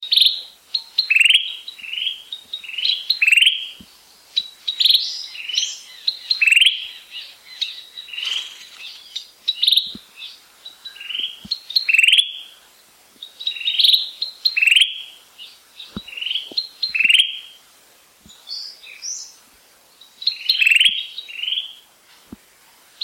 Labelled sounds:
Cabanis's Wren (Cantorchilus modestus)
- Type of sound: call
- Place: San Marcos, Honduras
- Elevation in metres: 950
- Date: 2014-04-08 06:00